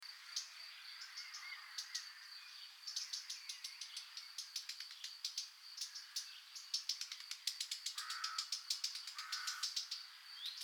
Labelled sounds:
Common Redstart (Phoenicurus phoenicurus)
- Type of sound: alarm call
- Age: adult
- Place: Gemeinde Schlins (near Schlins), Feldkirch, Vorarlberg, Austria
- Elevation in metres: 500
- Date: 2015-05-31
- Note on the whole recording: recently fledged young Redstarts in the garden ... and a cat / crow